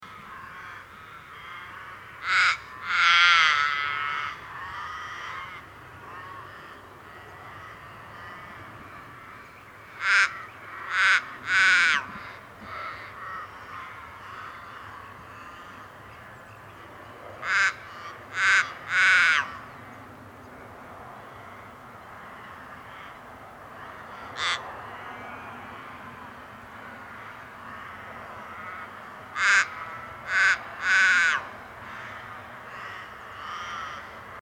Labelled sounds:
Forest Raven (Corvus tasmanicus)
- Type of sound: call
- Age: adult
- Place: Claude Road, Kentish Council, Tasmania, Australia
- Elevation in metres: 260
- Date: 2020-05-31 10:30